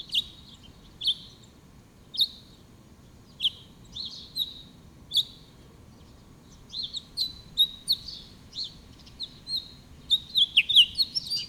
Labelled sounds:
House Finch (Haemorhous mexicanus)
- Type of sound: song